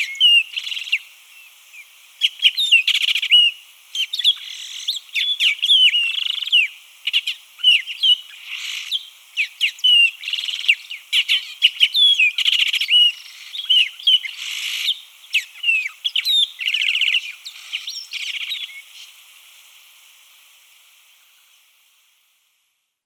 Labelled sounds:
Austral Blackbird (Curaeus curaeus)
- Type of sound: song